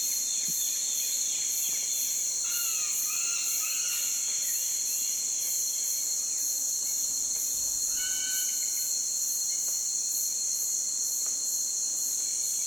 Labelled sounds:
Blue-crowned Racket-tail (Prioniturus discurus)
- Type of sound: call